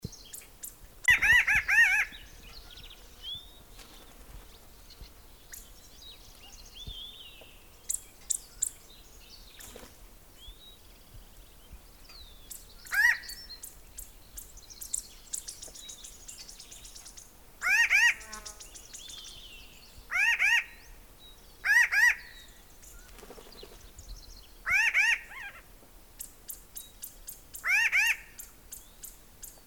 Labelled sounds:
Pinyon Jay (Gymnorhinus cyanocephalus)
- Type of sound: call
- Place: La Corona Arriba, Sierra San Pedro Martir, Baja California, Mexico
- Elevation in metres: 2400
- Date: 2006-05-09